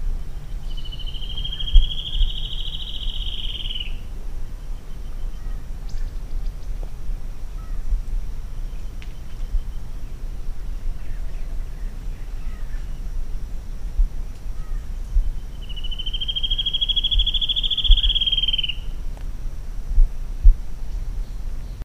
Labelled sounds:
Spot-backed Antshrike (Hypoedaleus guttatus)
- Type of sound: song